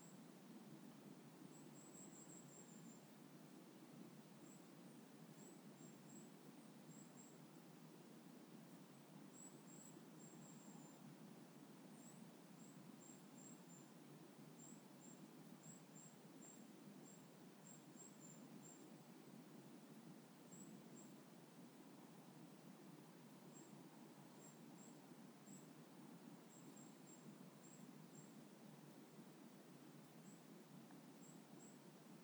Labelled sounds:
Goldcrest (Regulus regulus)
- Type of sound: call